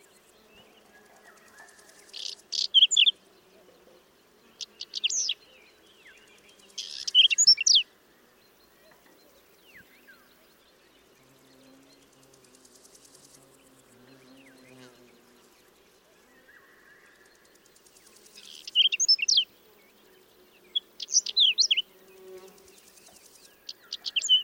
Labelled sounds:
Whinchat (Saxicola rubetra)
- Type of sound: song